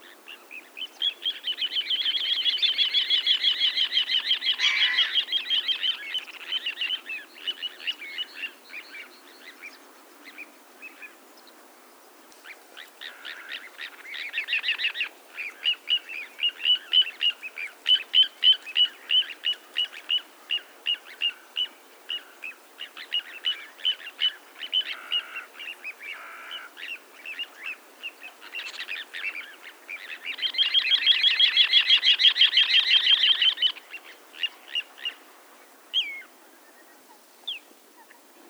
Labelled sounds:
Little Ringed Plover (Charadrius dubius)